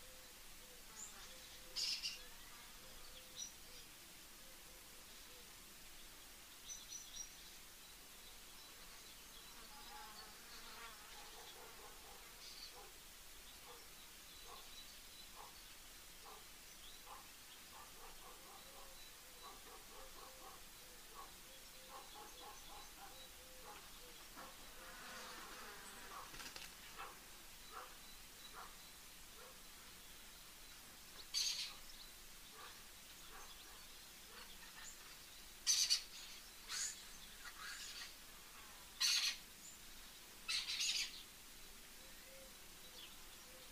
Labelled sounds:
Lesser Kestrel (Falco naumanni)